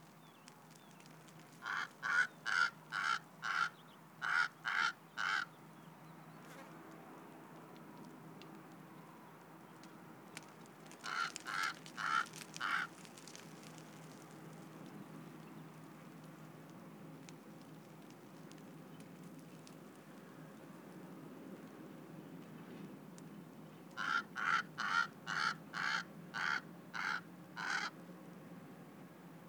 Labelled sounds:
Brown-necked Raven (Corvus ruficollis)
- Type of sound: call
- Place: Kanshengel (Quarry no. 3), Kazakhstan
- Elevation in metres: 410
- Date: 2022-06-16 09:55